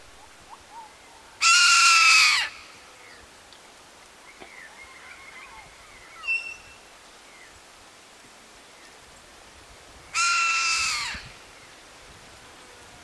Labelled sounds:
Black Caracara (Daptrius ater)
- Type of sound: flight call
- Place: Sistemas de Trilhas do PPBio, Parque Nacional do Viruá, Caracaraí, Roraima, Brazil
- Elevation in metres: 80
- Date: 2018-03-18 07:30